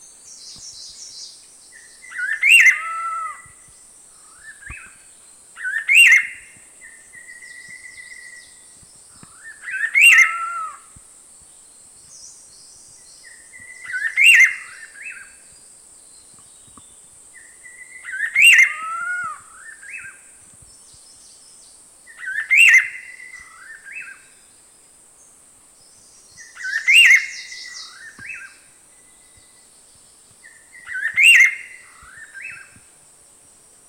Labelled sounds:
Silver-eared Laughingthrush (Trochalopteron melanostigma)